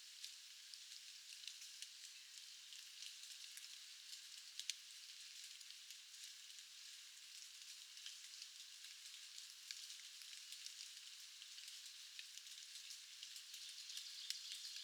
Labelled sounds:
Ovenbird (Seiurus aurocapilla)
- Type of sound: song